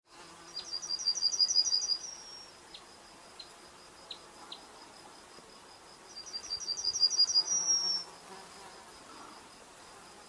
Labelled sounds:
Yellowhammer (Emberiza citrinella)
- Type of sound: song
- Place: Sendim, Montalegre, Vila Real, Portugal
- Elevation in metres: 1100
- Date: 2019-06-16 12:58